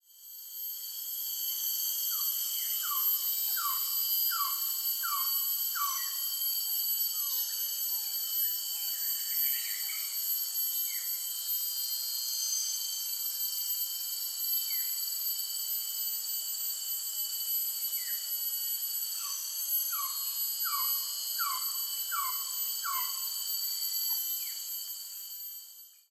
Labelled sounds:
Red-naped Trogon (Harpactes kasumba)
- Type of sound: song
- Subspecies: kasumba
- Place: Panti Bird Sanctuary, Johor, Malaysia
- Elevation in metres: 10
- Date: 2022-08-07 09:30